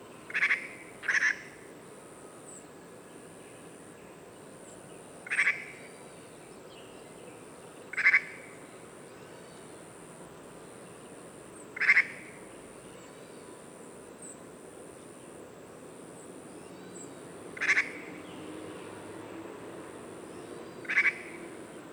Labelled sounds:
Eurasian Magpie (Pica pica)
- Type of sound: call
- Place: Jinshan District, Taiwan
- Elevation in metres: 10
- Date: 2021-04-12 18:00